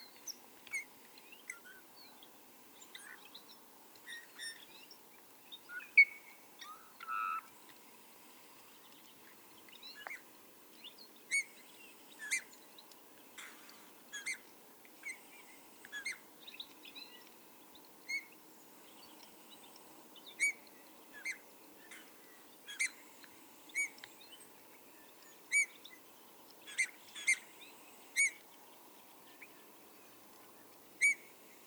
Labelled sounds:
Eurasian Bullfinch (Pyrrhula pyrrhula)
- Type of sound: song